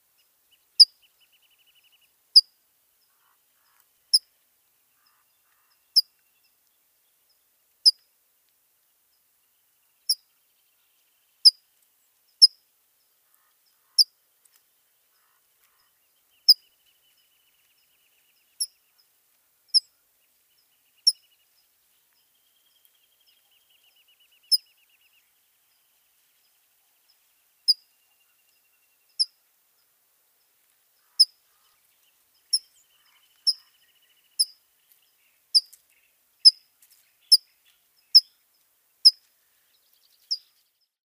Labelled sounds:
California Towhee (Melozone crissalis)
- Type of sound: call